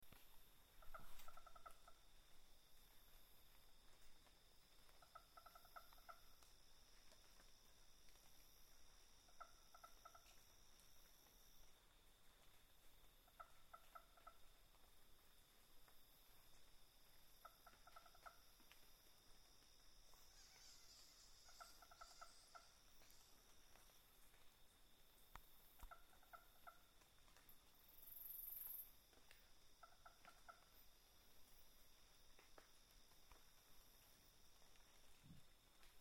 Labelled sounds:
Flores Scops Owl (Otus alfredi)
- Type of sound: call
- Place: Danau Rana Mese, Flores, Indonesia
- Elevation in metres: 1200
- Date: 2014-08-20 04:30